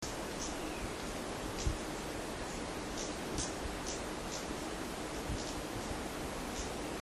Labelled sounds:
Purple-backed Thornbill (Ramphomicron microrhynchum)
- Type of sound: call
- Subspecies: microrhynchum
- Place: RNA El Mirador, Génova, Quindío, Colombia
- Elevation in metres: 3350
- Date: 2006-08-16 9:10